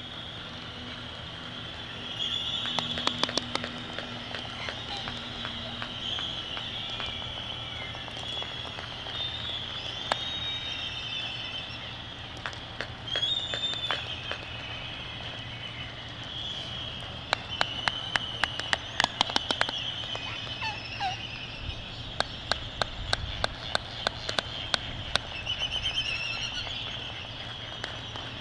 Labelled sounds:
Laysan Albatross (Phoebastria immutabilis)